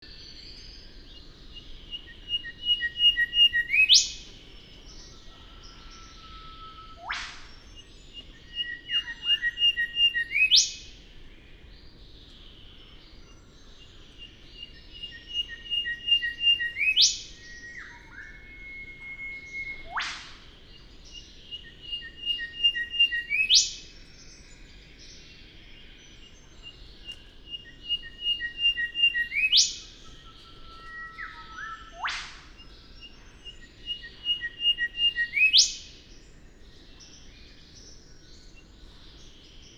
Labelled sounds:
Australian Golden Whistler (Pachycephala pectoralis)
- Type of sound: song
- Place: Lamington National Park (near O'reilly), Queensland, Australia
- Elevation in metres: 900
- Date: 2011-10-22 05:30